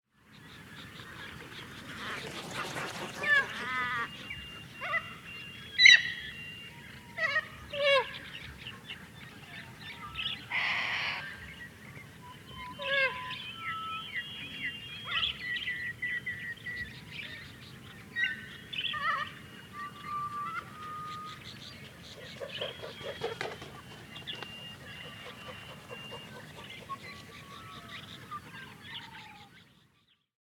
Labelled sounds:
Little Corella (Cacatua sanguinea)
- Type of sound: call
- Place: Paroo Darling National Park, New South Wales, Australia
- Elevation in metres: 120
- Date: 2020-08-30 07:00